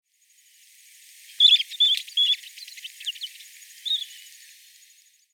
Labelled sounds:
Rufous-chested Plover (Charadrius modestus)
- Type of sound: flight call
- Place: Laguna - Santa Catarina, Brazil
- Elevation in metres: 0
- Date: 2012-05-23 11:29